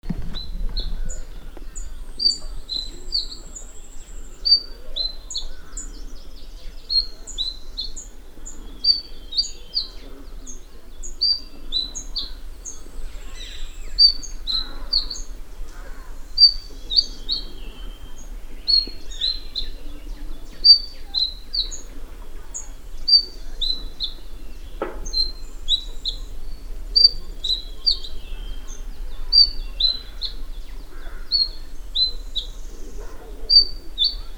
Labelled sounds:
Rufous-gorgeted Flycatcher (Ficedula strophiata)
- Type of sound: song
- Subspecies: strophiata
- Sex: male
- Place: Mud Hut, Chopta/Chamoli, Uttarakhand, India
- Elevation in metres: 3100
- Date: 2018-03-18 06:38
- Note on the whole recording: This is I believe the song of this species, not the call, as some here at XC seem to call it. This is early morning a bird very stationary in an exposed tree position, occasionally stopping singing, but quickly restarting afterwards. Ssp inferred from location only